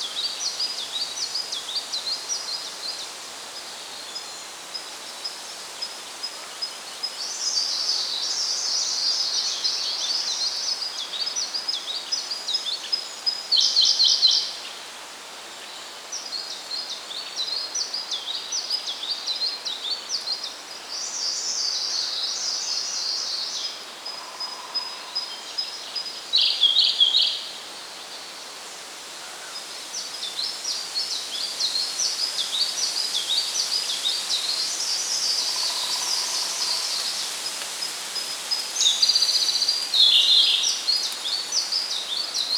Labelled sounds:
Common Chiffchaff (Phylloscopus collybita)
- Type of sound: song